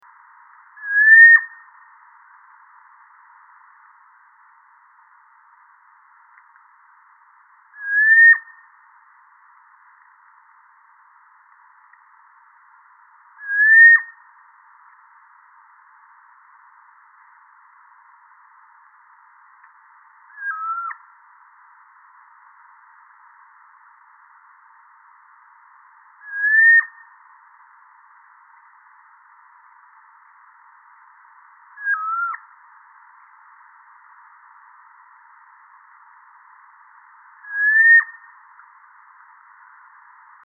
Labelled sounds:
Lesser Ground Cuckoo (Morococcyx erythropygus)
- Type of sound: call
- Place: Santa Rosa National Park, Costa Rica
- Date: 2006-05-01
- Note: Highly ventriloquil song type